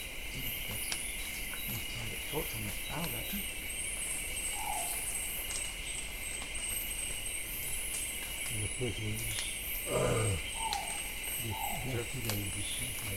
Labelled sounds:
Papuan Boobook (Ninox theomacha)
- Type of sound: song